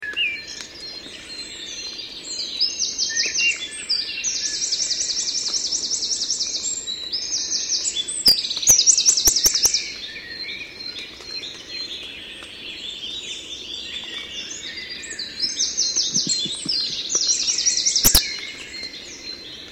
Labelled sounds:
Eurasian Wren (Troglodytes troglodytes)
- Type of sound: song
- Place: Vaux-en-Bugey, Ain, Auvergne-Rhône-Alpes, France
- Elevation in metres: 600
- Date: 2018-04-12 08:00